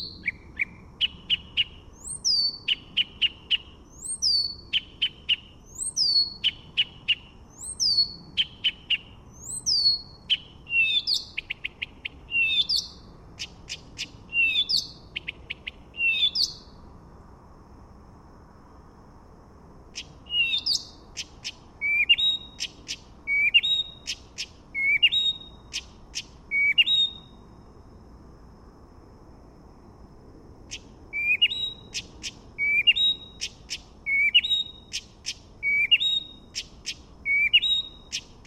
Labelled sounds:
Blyth's Reed Warbler (Acrocephalus dumetorum)
- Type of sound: song